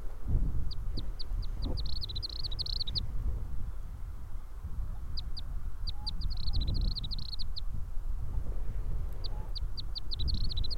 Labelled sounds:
Buff-winged Cinclodes (Cinclodes fuscus)
- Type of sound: song